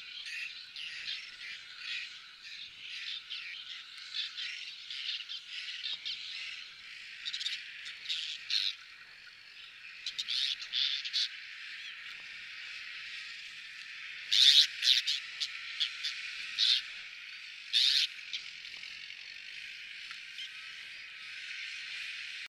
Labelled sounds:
White-winged Tern (Chlidonias leucopterus)
- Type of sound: call